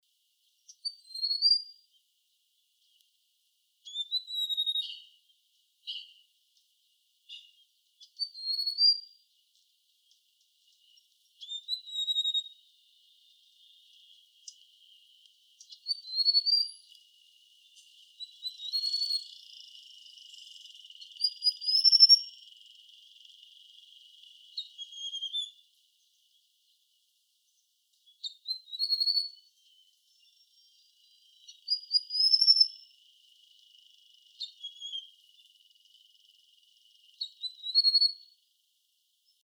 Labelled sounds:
Mountain Tailorbird (Phyllergates cucullatus)
- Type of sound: song
- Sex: male
- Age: adult
- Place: Hemen, Huangqiang, Haifeng, Shan Wei Shi, Guangdong Province, China
- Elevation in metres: 20
- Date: 2009-12-22 08:36